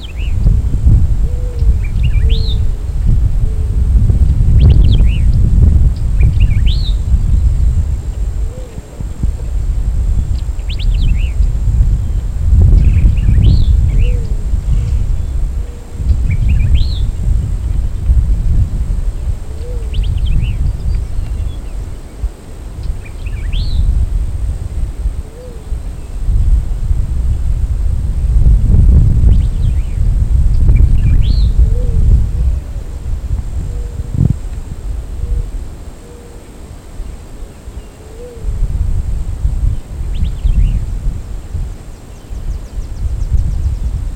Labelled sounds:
White-eyed Vireo (Vireo griseus)
- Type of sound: song